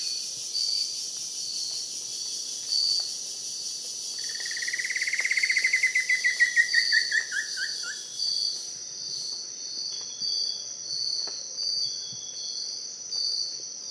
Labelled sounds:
Buff-throated Woodcreeper (Xiphorhynchus guttatus)
- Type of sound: song